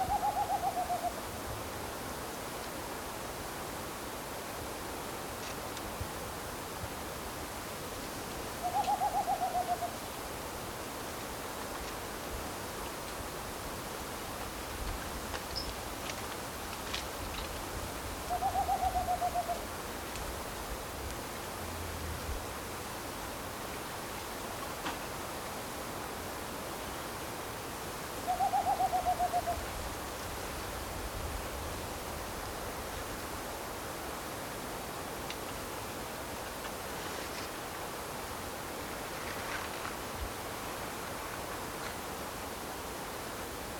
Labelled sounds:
White-throated Screech Owl (Megascops albogularis)
- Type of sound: song